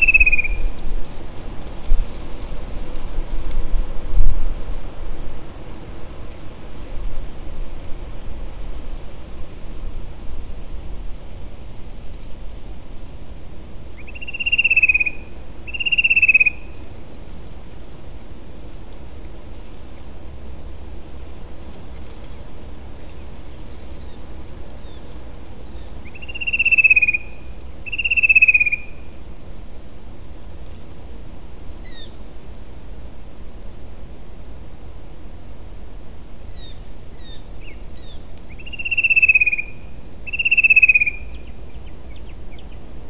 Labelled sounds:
Fan-tailed Cuckoo (Cacomantis flabelliformis)
- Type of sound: song